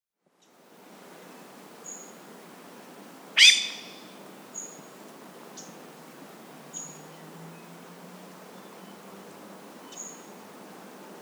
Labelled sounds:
Unicolored Jay (Aphelocoma unicolor)
- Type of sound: call
- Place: Oaxaca-Tuxtepec Highway, above Valle Nacional, Oaxaca, Mexico
- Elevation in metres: 1600
- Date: 2017-12-22 09:30